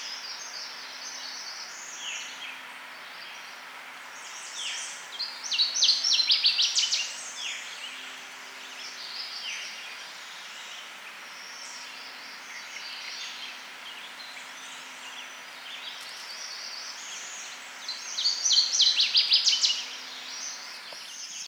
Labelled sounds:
Northern Waterthrush (Parkesia noveboracensis)
- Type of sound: song